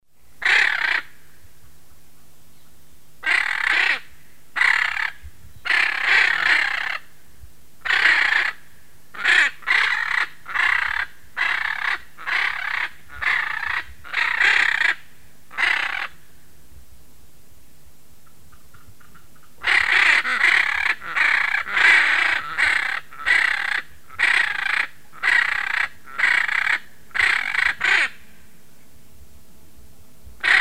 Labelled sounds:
Hyacinth Macaw (Anodorhynchus hyacinthinus)
- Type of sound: call
- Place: Ruta Transpantaneira, Pantanal, MG, Brazil
- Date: 1990-11-14